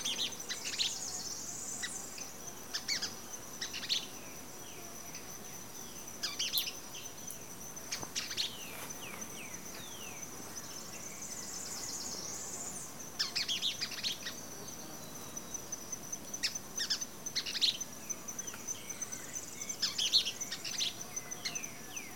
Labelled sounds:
Mouse-colored Tyrannulet (Phaeomyias murina)
- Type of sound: song